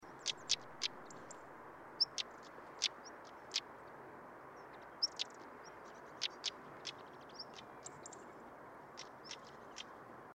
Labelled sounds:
European Stonechat (Saxicola rubicola)
- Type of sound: call
- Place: Thurrock (near London), Essex, England, United Kingdom
- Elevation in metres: 0
- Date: 2016-12-18 10:30